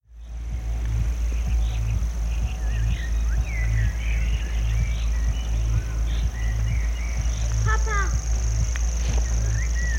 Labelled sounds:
Common Grasshopper Warbler (Locustella naevia)
- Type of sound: song
- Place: Berlin, Berlin, Germany
- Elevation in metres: 70
- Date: 2008-04-22 00:00